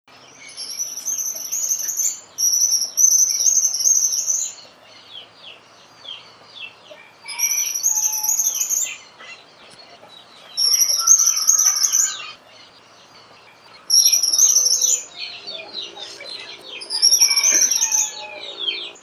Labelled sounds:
Tropical Kingbird (Tyrannus melancholicus)
- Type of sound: song
- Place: Santa Rita do Novo Destino, Goiás, Chácara Jayrson, Brazil
- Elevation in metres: 500
- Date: 2018-11-17 9:48